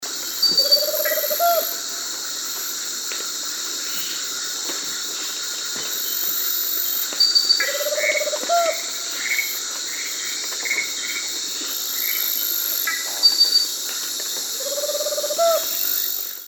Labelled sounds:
Tropical Screech Owl (Megascops choliba)
- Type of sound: song
- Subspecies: cruciger
- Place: Rio Javarí, AM. Reserva Natural Palmarí, Brazil
- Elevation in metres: 80
- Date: 2003-09-21 05:00
- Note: Beside lodge